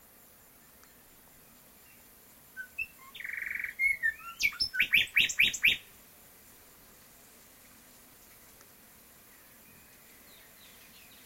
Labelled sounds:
Sinaloa Wren (Thryophilus sinaloa)
- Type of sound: song
- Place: Rancho Primavera, El Tuito, Jalisco, Mexico
- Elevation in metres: 587
- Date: 2010-05-22 17:21